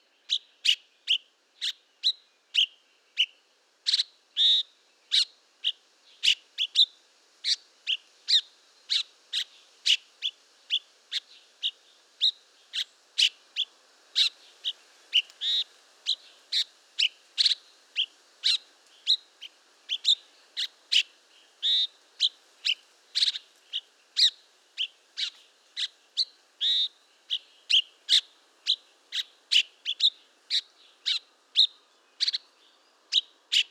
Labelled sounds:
Chestnut Bulbul (Hemixos castanonotus)
- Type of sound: song